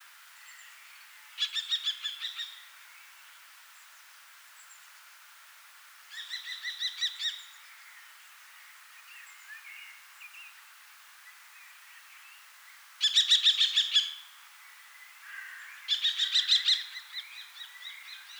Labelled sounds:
Common Kestrel (Falco tinnunculus)
- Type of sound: flight call
- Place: Paslières, Puy-de-Dôme, Auvergne-Rhône-Alpes, France
- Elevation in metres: 400
- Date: 2019-05-13 20:30
- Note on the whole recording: Male Common Kestrel (Austremonius) calling in flight its mate (Ermengard) perched on a tree a few meters away. Recorded slightly before XC474112. Distance: 20-40m Equipment: Tascam DR05 + Sennheiser ME66 + Rycote Windjammer Edits: -24dB high-pass filter at 1400Hz , + 5dB amplification